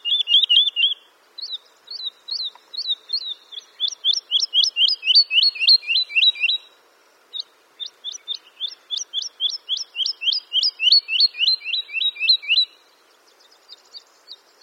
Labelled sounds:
Woodlark (Lullula arborea)
- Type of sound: song